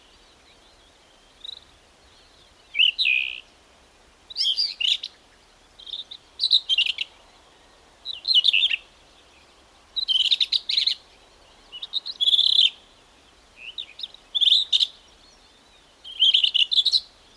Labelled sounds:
Rufous-tailed Scrub Robin (Cercotrichas galactotes)
- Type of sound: song
- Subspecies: galactotes
- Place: Córdoba (near Santa Cruz), Córdoba, Andalucía, Spain
- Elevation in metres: 280
- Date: 2022-07-06